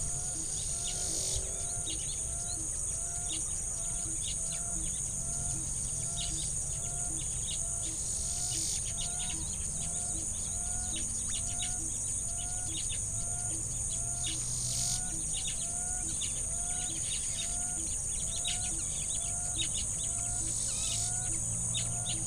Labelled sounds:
Red-chested Flufftail (Sarothrura rufa)
- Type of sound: song
- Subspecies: bonapartii
- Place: Marais littoraux de Koba, Guinea
- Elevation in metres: 0
- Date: 2022-11-13 08:00